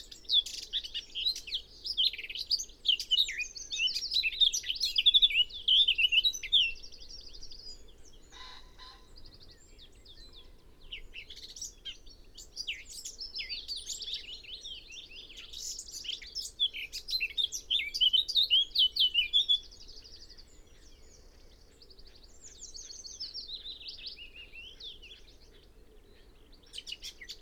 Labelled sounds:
Eurasian Blackcap (Sylvia atricapilla)
- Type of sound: song